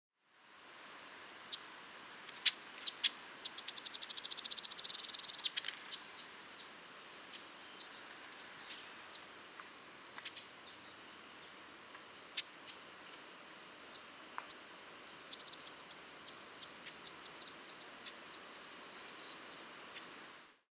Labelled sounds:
Golden-hooded Tanager (Stilpnia larvata)
- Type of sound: song and call
- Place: Achiote road, Panama
- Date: 2015-03-07 08:00